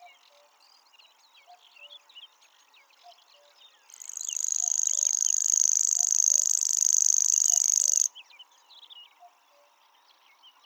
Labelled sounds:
Common Grasshopper Warbler (Locustella naevia)
- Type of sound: song